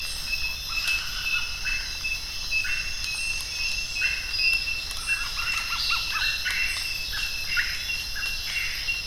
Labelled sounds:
Short-tailed Nighthawk (Lurocalis semitorquatus)
- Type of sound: song
- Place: Rio Cristalino Jungle Lodge, Mato Grosso, Brazil
- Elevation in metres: 200
- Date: 2005-07-22 05:40